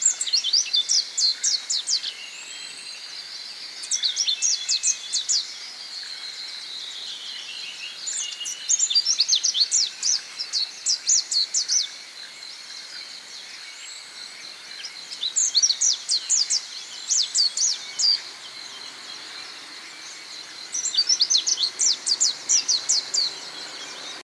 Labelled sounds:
Warbling White-eye (Zosterops japonicus)
- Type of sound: dawn song